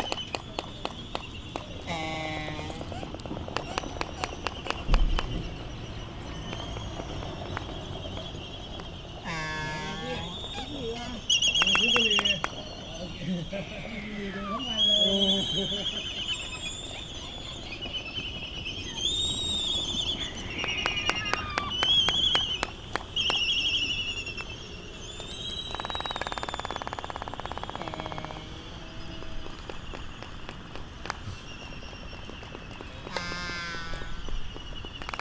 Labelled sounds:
Laysan Albatross (Phoebastria immutabilis)